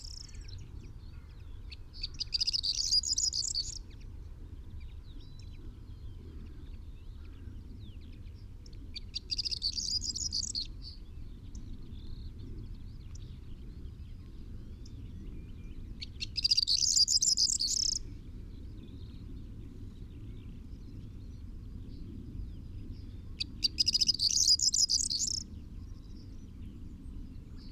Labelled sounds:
Corn Bunting (Emberiza calandra)
- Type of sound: song
- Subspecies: calandra
- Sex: male
- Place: Ryedale District (near Helperthorpe), North Yorkshire, England, United Kingdom
- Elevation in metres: 80
- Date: 2009-04-01